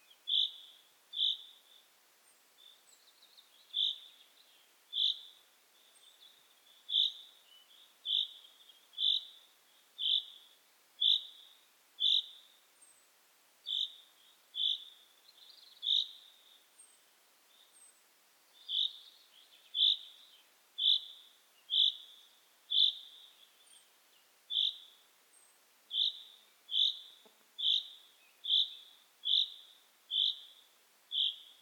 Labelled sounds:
Common Chaffinch (Fringilla coelebs)
- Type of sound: call